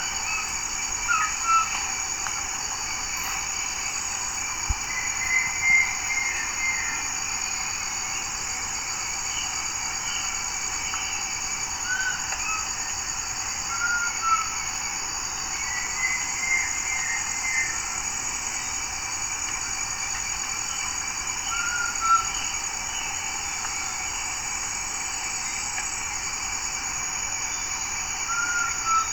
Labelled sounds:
Large-headed Flatbill (Ramphotrigon megacephalum)
- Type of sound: song